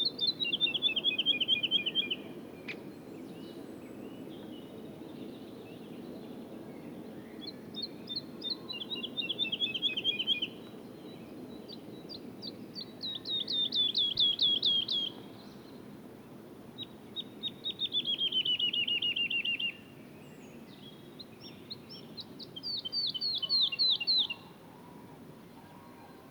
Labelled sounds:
Woodlark (Lullula arborea)
- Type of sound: song